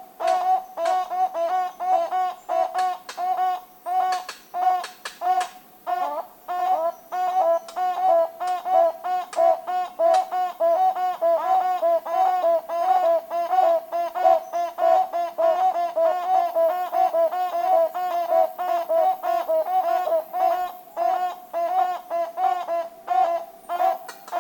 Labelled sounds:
Toucan Barbet (Semnornis ramphastinus)
- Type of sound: chorus